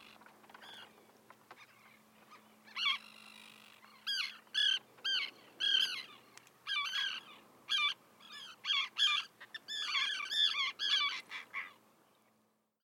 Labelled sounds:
White-cheeked Tern (Sterna repressa)
- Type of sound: flight call